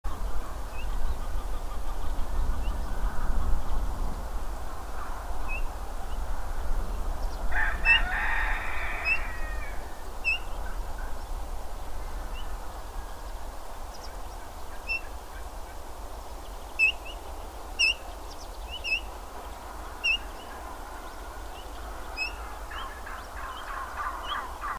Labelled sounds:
Black-winged Kite (Elanus caeruleus)
- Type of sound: call, flight call
- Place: espartinas, sevilla, andalucía, Spain
- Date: 2017-01-07